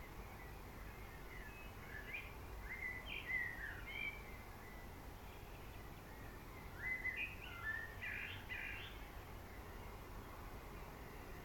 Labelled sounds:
Common Blackbird (Turdus merula)
- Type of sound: song